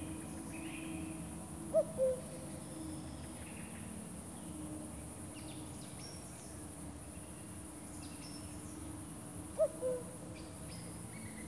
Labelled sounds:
Common Cuckoo (Cuculus canorus)